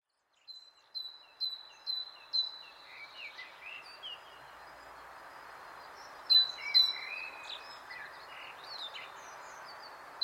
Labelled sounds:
Great Tit (Parus major)
- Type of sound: imitation, song, two types, mimicry/imitation
- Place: Langgewann, Heidelberg, Baden-Württemberg, DE, Germany
- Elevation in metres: 110
- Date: 2021-03-24 05:53